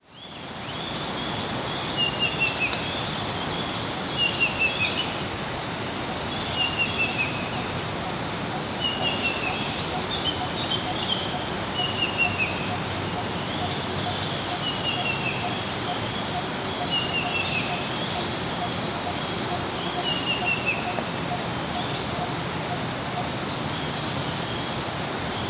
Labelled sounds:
Banded Bay Cuckoo (Cacomantis sonneratii)
- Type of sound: song
- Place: Bogor Botanical Gardens, Bogor, West Java, Indonesia
- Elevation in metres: 280
- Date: 2015-02-19 11:30